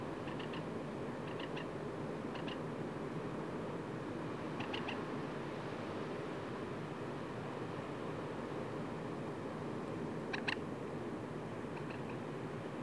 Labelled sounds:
Common Moorhen (Gallinula chloropus)
- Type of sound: nocturnal flight call
- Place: Great Britain (near Sennen), Cornwall, England, United Kingdom
- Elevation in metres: 30
- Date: 2021-05-02 04:00
- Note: No filters applied. Recorded in garden approximately 100m from sea (mix of rocky and sandy bay area). Wind was light Northerly at the time. RESOLVED - Moorhen